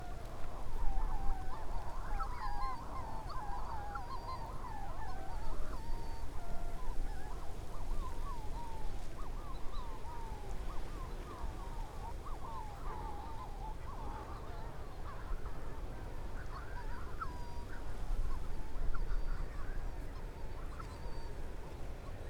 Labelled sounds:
Manx Shearwater (Puffinus puffinus)
- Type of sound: call, flight call
- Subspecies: puffinus
- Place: Marloes and St. Brides, Pembrokeshire, Wales, United Kingdom
- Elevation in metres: 20
- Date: 2016-05-17 23:06
- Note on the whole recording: Storm petrel calls ... not filtered ... parabolic ... windy